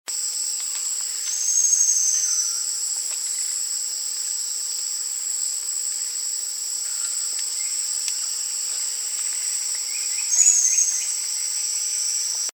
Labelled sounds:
Rufous-backed Stipplethroat (Epinecrophylla haematonota)
- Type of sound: song
- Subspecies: haematonota
- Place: Jeberos, ca 3 km SE, Loreto dept., Peru
- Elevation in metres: 160
- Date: 2001-06-13 10:00
- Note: Natural songs from an unseen bird that was part of a mixed flock in understory of varillal forest